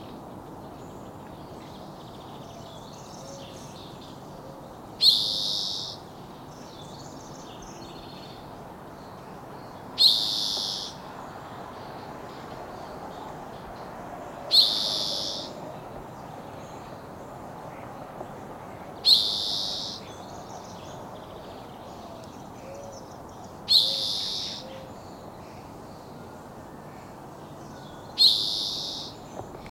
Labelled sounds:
Spotted Towhee (Pipilo maculatus)
- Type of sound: call